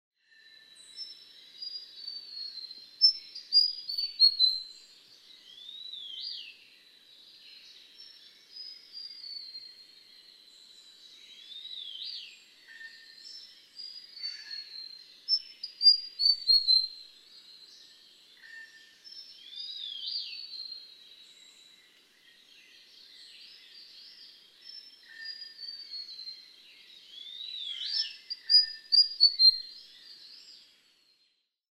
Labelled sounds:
White-throated Fantail (Rhipidura albicollis)
- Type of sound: song
- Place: Mount Kinabalu lower slopes, Sabah, Borneo, Malaysia
- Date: 2017-02-05 06:15